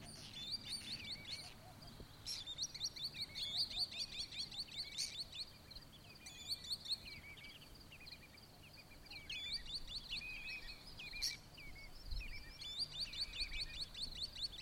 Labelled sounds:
Green Sandpiper (Tringa ochropus)
- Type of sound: flight call